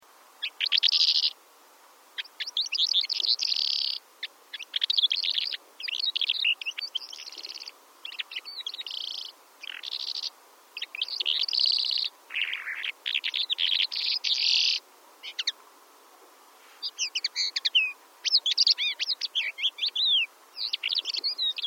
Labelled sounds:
Calandra Lark (Melanocorypha calandra)
- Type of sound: song
- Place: Spain Timoneda d'Alfés, Lleida, Catalonia, Spain
- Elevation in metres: 190
- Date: 2013-01-27 11:20